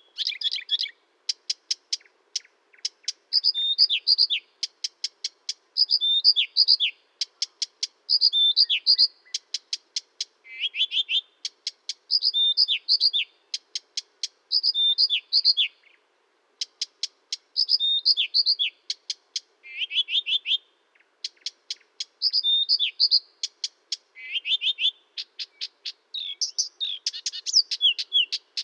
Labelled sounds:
Blyth's Reed Warbler (Acrocephalus dumetorum)
- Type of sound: song